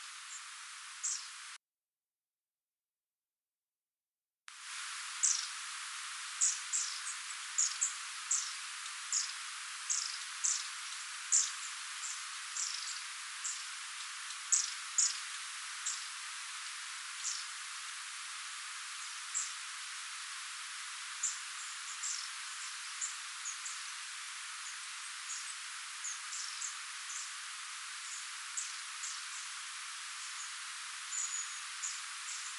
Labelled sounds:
Long-tailed Tit (Aegithalos caudatus)